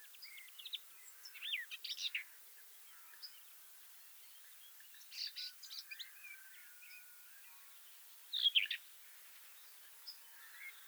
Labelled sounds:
Common Whitethroat (Curruca communis)
- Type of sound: song